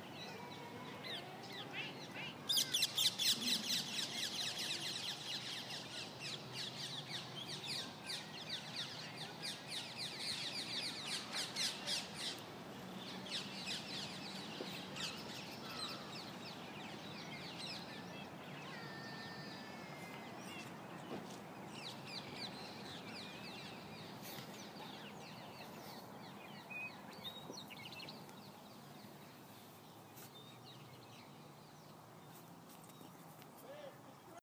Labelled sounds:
Rose-ringed Parakeet (Psittacula krameri)
- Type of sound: call